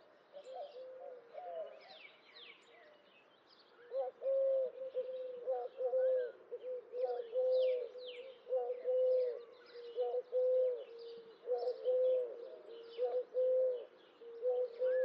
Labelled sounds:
Eurasian Collared Dove (Streptopelia decaocto)